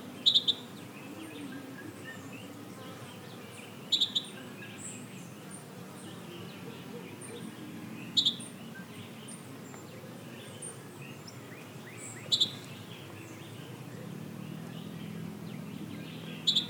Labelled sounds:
Antillean Euphonia (Chlorophonia musica)